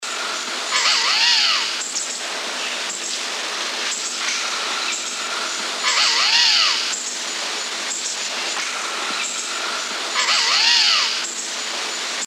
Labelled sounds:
Stout-billed Cuckooshrike (Coracina caeruleogrisea)
- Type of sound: song
- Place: Baily bridge, below Tari Gap, Southern Highlands, Papua New Guinea
- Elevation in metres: 2500
- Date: 1990-07-22 07:00